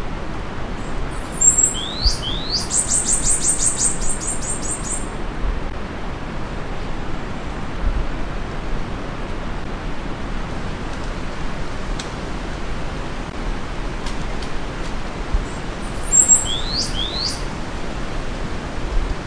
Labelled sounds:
Slate-colored Seedeater (Sporophila schistacea)
- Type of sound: song